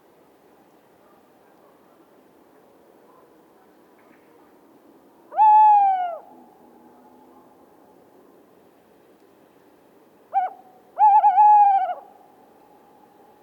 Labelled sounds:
Tawny Owl (Strix aluco)